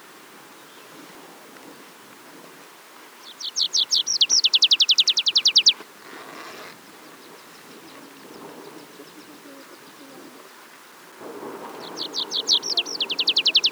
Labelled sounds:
Tree Pipit (Anthus trivialis)
- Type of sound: song